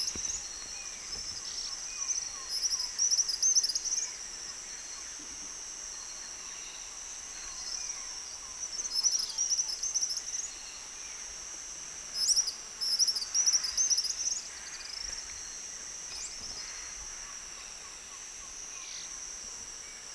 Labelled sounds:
Tropical Kingbird (Tyrannus melancholicus)
- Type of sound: song